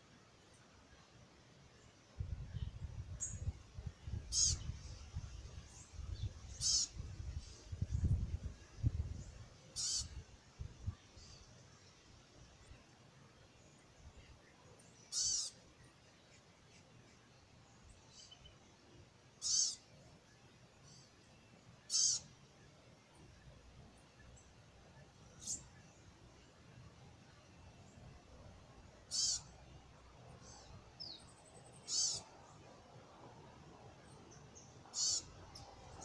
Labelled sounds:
Red-legged Honeycreeper (Cyanerpes cyaneus)
- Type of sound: begging call